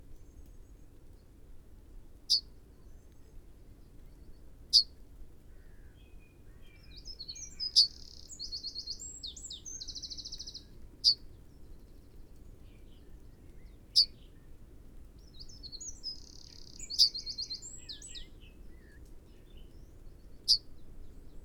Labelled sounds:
Yellowhammer (Emberiza citrinella)
- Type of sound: call
- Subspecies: citrinella
- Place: Ryedale Disrict, (near Helperthorpe), North Yorkshire, England, United Kingdom
- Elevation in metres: 80
- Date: 2020-03-30 06:30